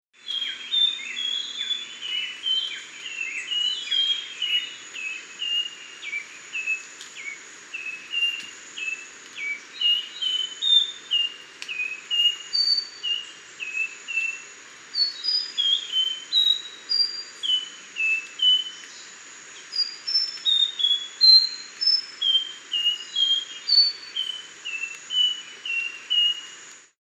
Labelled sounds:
Northern Nightingale-Wren (Microcerculus philomela)
- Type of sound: song
- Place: Braulio Carrillo NP, Quebrada Gonzalez HQ, Las Palmas trail, Heredia, Costa Rica
- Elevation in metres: 500
- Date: 2010-03-15 10:05